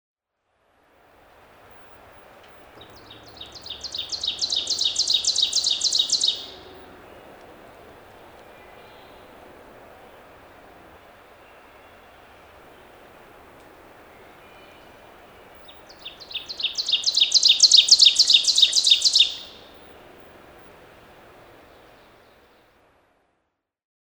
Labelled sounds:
Ovenbird (Seiurus aurocapilla)
- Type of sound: song
- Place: Day Creek Campground, Pocohantas Co., West Virginia, United States
- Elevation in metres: 1011
- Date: 2010-05-04 10:00